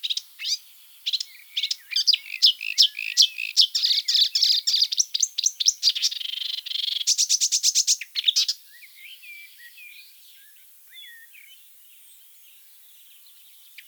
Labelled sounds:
Marsh Warbler (Acrocephalus palustris)
- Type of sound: song